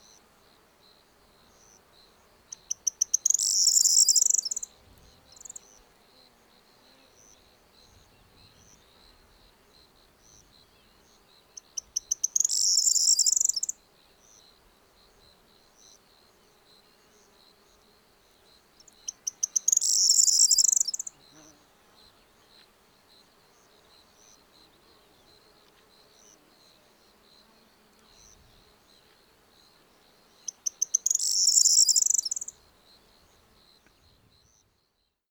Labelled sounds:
Corn Bunting (Emberiza calandra)
- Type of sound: song